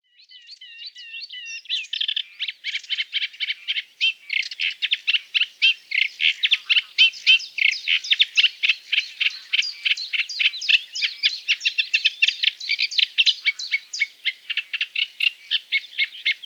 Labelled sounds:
Eurasian Reed Warbler (Acrocephalus scirpaceus)
- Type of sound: song
- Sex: male
- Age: adult
- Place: Zouweboezem, Ameide, Netherlands
- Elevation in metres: 0
- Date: 2022-05-01 11:48